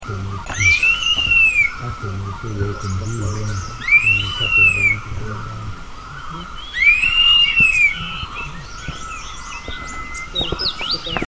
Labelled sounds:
Blue-winged Laughingthrush (Trochalopteron squamatum)
- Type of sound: song
- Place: Morong, Bhutan
- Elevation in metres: 2200
- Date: 2011-05-04 6:36